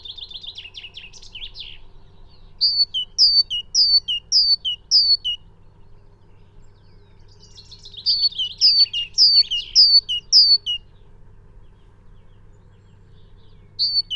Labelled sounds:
Great Tit (Parus major)
- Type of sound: song